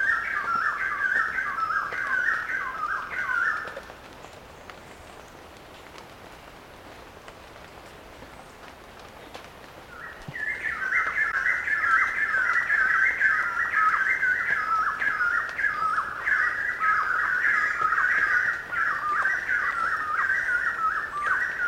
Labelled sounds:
Chestnut Wood Quail (Odontophorus hyperythrus)
- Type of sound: song